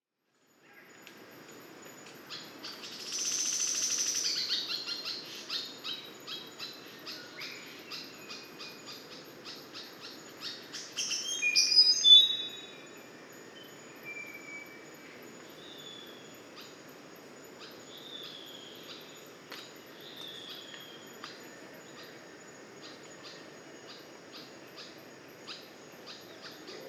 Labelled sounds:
Black Thicket Fantail (Rhipidura maculipectus)
- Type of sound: call, song
- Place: near Marandan Weser, Batanta, Indonesia
- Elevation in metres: 30
- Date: 2019-08-24 08:00